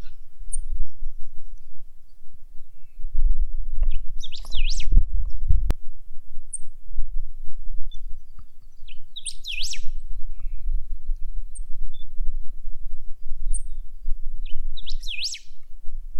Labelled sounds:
Golden-billed Saltator (Saltator aurantiirostris)
- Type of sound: song